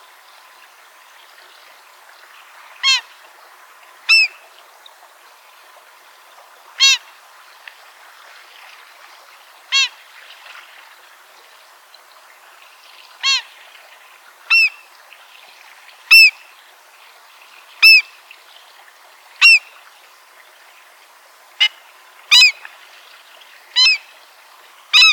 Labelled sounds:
Black-winged Stilt (Himantopus himantopus)
- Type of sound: alarm call